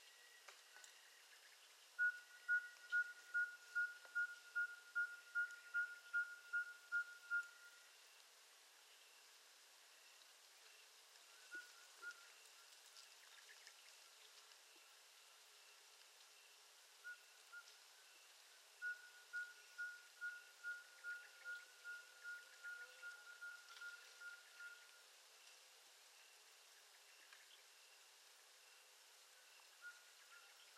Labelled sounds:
Colima Pygmy Owl (Glaucidium palmarum)
- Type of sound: song